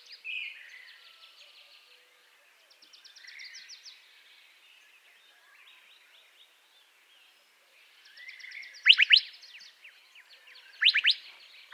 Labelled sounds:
Curve-billed Thrasher (Toxostoma curvirostre)